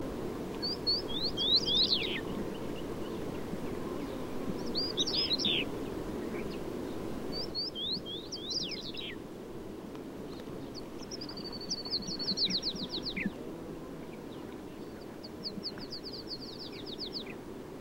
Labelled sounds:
Hume's Short-toed Lark (Calandrella acutirostris)
- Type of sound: song
- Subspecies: acutirostris
- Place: Kashkadarya Province, Uzbekistan
- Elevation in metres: 1700
- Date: 2006-04-25 10:00